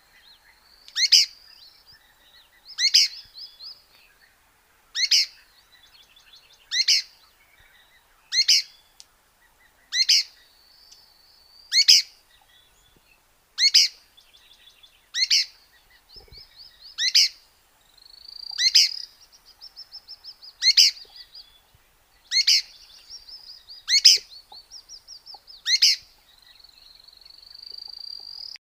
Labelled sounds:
Pale-breasted Spinetail (Synallaxis albescens)
- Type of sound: call